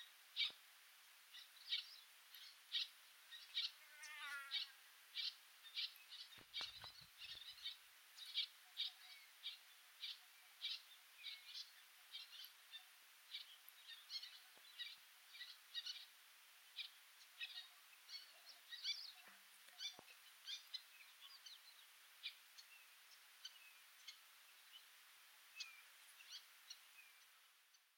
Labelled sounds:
Little Tern (Sternula albifrons)
- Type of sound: call